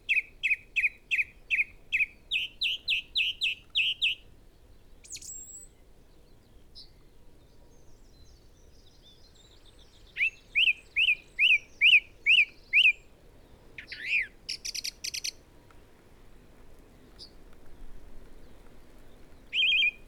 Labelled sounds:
Song Thrush (Turdus philomelos)
- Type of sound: song